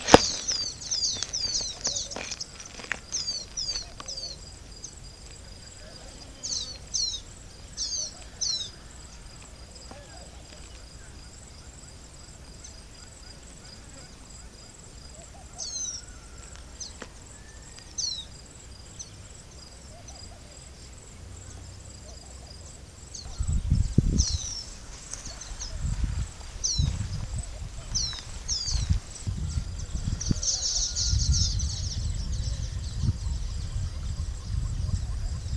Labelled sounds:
Black-rumped Waxbill (Estrilda troglodytes)
- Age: adult
- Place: University Campus, Maiduguri, Borno, Nigeria
- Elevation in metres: 340
- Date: 2020-10-29 07:30